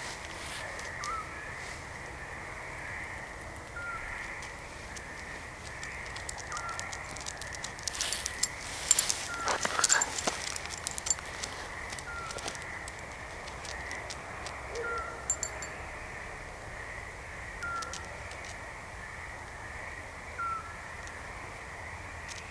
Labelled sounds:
Eurasian Scops Owl (Otus scops)
- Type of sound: song